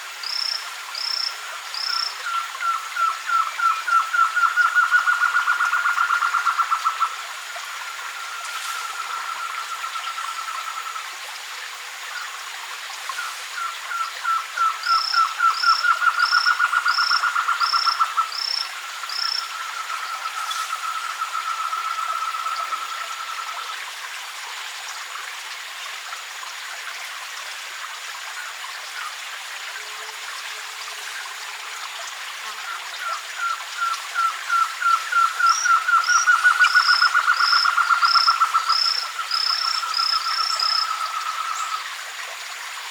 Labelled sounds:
White-tailed Trogon (Trogon chionurus)
- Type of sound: song
- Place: Rio Canandé Reserve, Esmeraldas, Ecuador
- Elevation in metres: 300
- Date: 2012-03-20 8:49
- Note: heard in the forest of Canande Reserve, from canopy. 2 birds singing, probably a pair